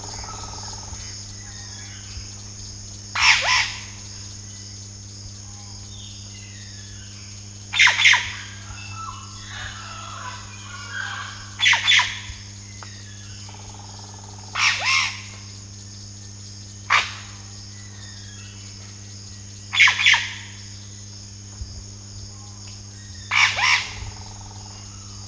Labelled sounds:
Casqued Oropendola (Cacicus oseryi)
- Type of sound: call
- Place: Pantiacolla Lodge, Madre de Dios, Peru
- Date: 2001-10-09
- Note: series of five calls. Habitat: Evergreen lowland forest, Seasonally flooded forest, Forest edge. Ref: PC12B512